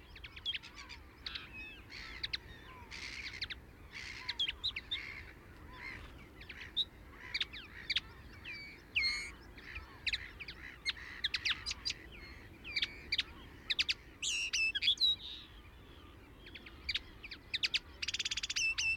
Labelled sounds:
Common Linnet (Linaria cannabina)